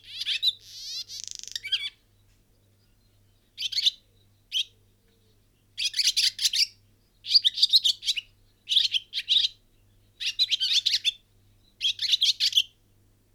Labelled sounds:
Barn Swallow (Hirundo rustica)
- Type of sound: song